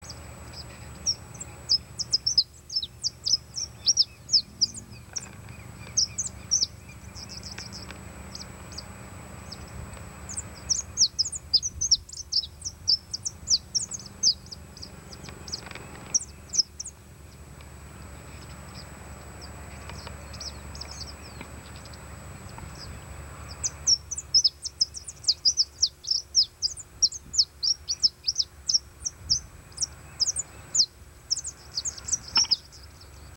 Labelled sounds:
Saffron Finch (Sicalis flaveola)
- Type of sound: song
- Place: Hidráulica - Capão do Leão, Rio Grande do Sul, Brazil
- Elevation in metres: 0
- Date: 2007-10-03 13:16